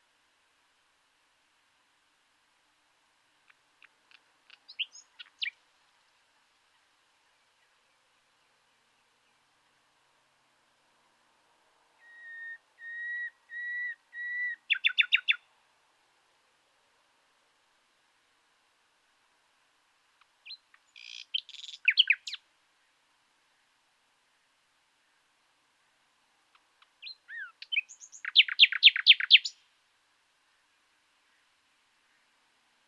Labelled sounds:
Common Nightingale (Luscinia megarhynchos)
- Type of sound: song